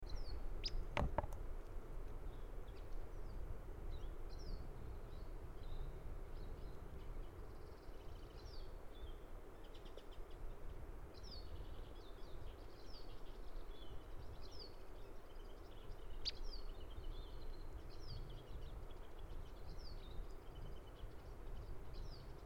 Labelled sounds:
Buff-winged Cinclodes (Cinclodes fuscus)
- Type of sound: alarm call, call, song
- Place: Valle Challhuaco, Bariloche (PN Nahuel Huapi), Río Negro, Argentina
- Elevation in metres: 1350
- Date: 2015-10-20 00:00
- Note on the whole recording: López-Lanús (2019) Lenga Cinclodes. BLL476/40 (A,VN,CPT)